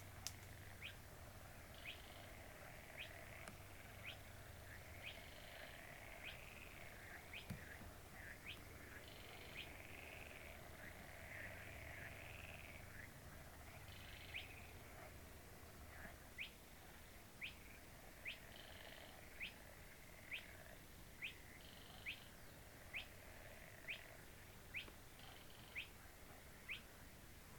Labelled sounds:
Spotted Crake (Porzana porzana)
- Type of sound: song